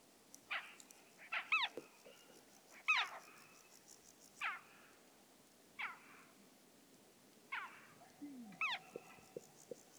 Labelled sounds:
Daurian Jackdaw (Coloeus dauuricus)
- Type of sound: call
- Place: Khurkh Bird Ringing Station, Binder, Khentii, Mongolia
- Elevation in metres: 1100
- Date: 2018-09-18 08:00